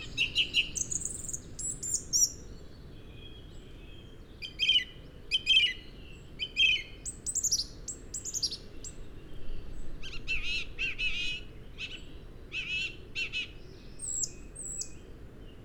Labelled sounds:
Song Thrush (Turdus philomelos)
- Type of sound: song